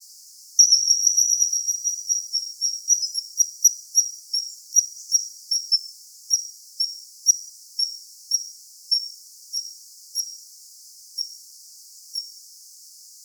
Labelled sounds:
Common Kingfisher (Alcedo atthis)
- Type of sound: call
- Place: Augsburg, Lech km: 49, 6, Germany
- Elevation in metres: 500
- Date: 2013-08-26 08:00
- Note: in mixed forest at a riverside by a backwater ---- same bird as XC146485, XC146486, XC146487